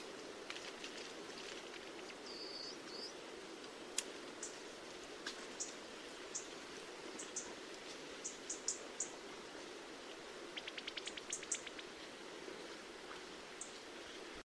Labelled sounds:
Hazel Grouse (Tetrastes bonasia)
- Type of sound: call